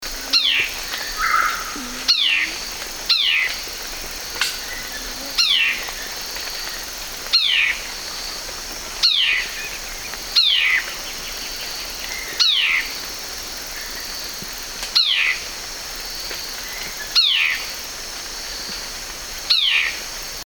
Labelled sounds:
Moustached Wren (Pheugopedius genibarbis)
- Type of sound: call, song
- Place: Extrema, Peru
- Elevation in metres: 260
- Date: 2019-08-26 15:16
- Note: bird in understory